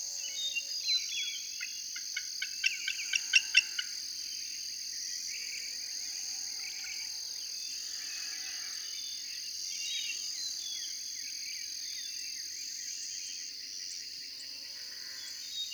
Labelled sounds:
Bald Eagle (Haliaeetus leucocephalus)
- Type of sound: call